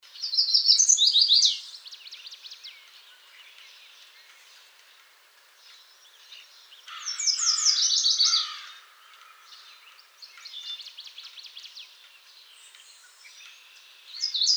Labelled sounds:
American Yellow Warbler (Setophaga aestiva)
- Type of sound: song
- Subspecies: amnicola
- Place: Maxwell Lake, Hinton, Alberta, Canada
- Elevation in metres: 1100
- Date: 2014-06-13 07:08